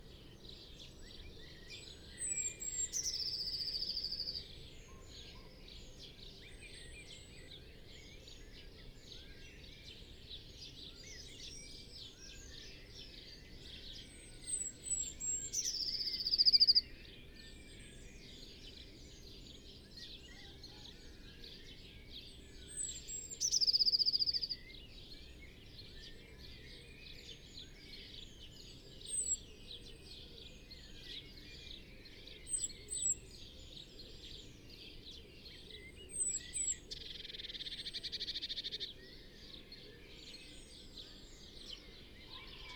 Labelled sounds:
Eurasian Blue Tit (Cyanistes caeruleus)
- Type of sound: call, song
- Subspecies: obscurus
- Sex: male
- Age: adult
- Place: Ryedale District, (near Helperthorpe), North Yorkshire, England, United Kingdom
- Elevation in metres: 80
- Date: 2020-04-16 05:35
- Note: Blue tit song ... call ... dpa 4060s in parabolic to MixPre3 ... not filtered ... background noise